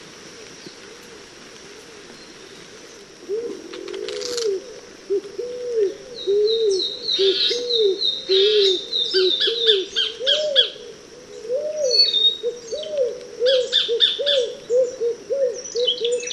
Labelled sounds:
Red-bellied Fruit Dove (Ptilinopus greyi)
- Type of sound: song